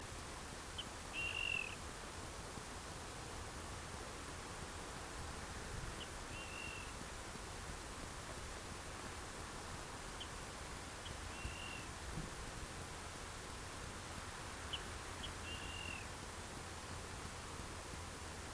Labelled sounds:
Water Rail (Rallus aquaticus)
- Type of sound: call, song
- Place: Holme Bird observatory, Kings Lynn, Norfolk United Kingdom., United Kingdom
- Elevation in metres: 0
- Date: 2020-04-29 23:30